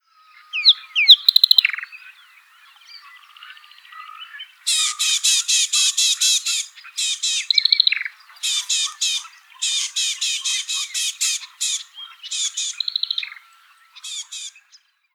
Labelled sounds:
Rattling Cisticola (Cisticola chiniana)
- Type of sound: call
- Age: adult
- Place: City of Matlosana, Southern DC, North West, South Africa
- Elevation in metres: 1400
- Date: 2019-11-09 05:30
- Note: Calling from top of small bush